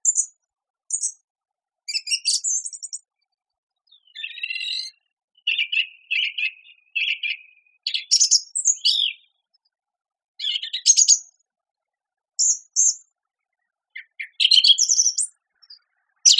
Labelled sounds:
Song Thrush (Turdus philomelos)
- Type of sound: song